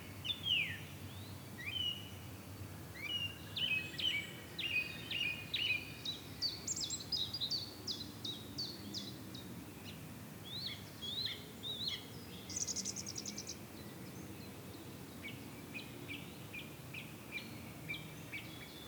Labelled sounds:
Song Thrush (Turdus philomelos)
- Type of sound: song